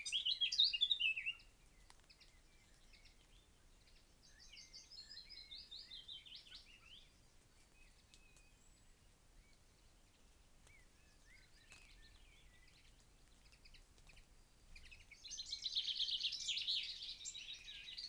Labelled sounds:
Eurasian Blackcap (Sylvia atricapilla)
- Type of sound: song